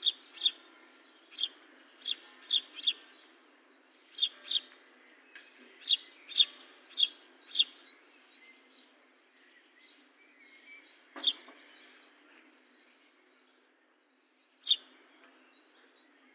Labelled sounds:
House Sparrow (Passer domesticus)